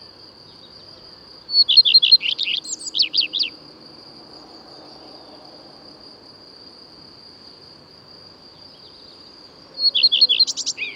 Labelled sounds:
Common Redstart (Phoenicurus phoenicurus)
- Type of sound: song